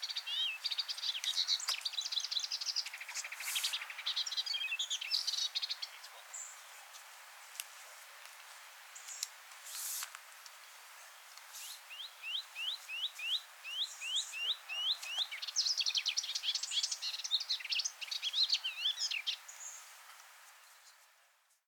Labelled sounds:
Melodious Warbler (Hippolais polyglotta)
- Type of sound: song